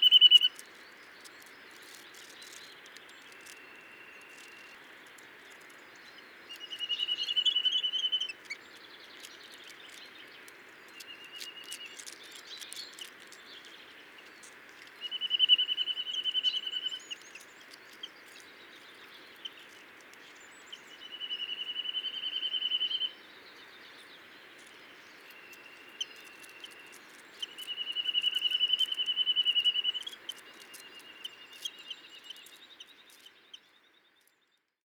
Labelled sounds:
Corsican Nuthatch (Sitta whiteheadi)
- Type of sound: song